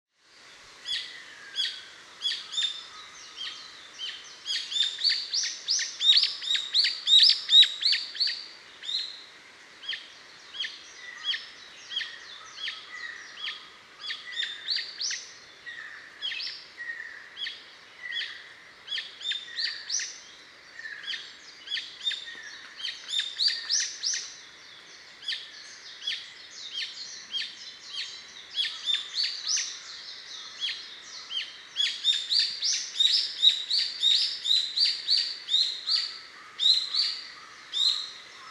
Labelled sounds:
Brown-eared Bulbul (Hypsipetes amaurotis)
- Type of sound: song
- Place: Mi-ike, Miyazaki Prefecture, Japan
- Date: 2015-05-24 5:30